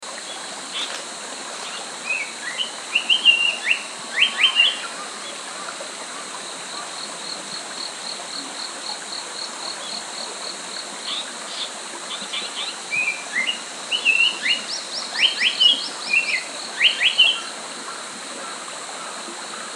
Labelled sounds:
Japanese Paradise Flycatcher (Terpsiphone atrocaudata)
- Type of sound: song
- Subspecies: illex
- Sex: male
- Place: Oku area, Kunigami, Okinawa Prefecture, Japan
- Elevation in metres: 190
- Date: 2013-06-13 08:52